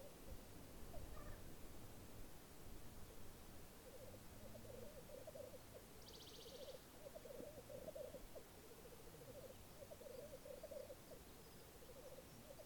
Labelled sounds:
Black Grouse (Lyrurus tetrix)
- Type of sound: song